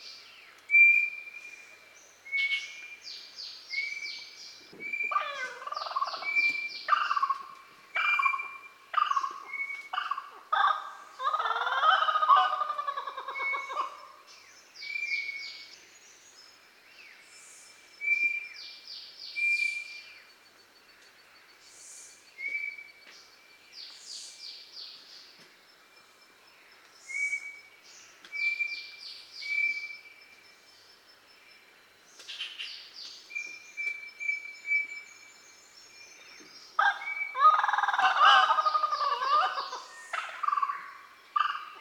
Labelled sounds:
Grey-headed Robin (Heteromyias cinereifrons)
- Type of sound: song